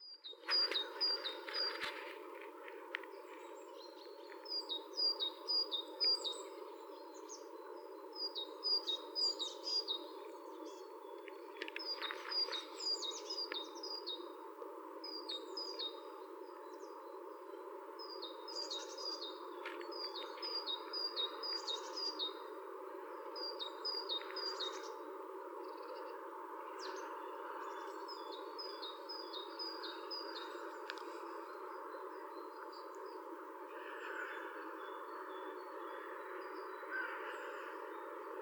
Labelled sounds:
Great Tit (Parus major)
- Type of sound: call
- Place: Bobingen / Schwettinger -in Bayern, Germany
- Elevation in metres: 516
- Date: 2020-02-07
- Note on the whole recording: in mixed forest {{..and village habitat}} -- by walks of me {moved with my rollator} ... date/time: Friday 07.02.2020 started the stroll from about 7:30 a.m. MEZ here: mixed forest place: (( KUSApoleWOIDmitTEbisBIOat373y1 )) [ort: schwettinger mixed forest-waldweg MITTE bisBIOTO ] ... please don't use headspeakers...strong noise sometimes in recording all birds of this short-wood-walk 07.02.20 hear here . ... other strolls 2018 in september i made at this forest-lane hear here . (( sefkah-chem2iä&020 ))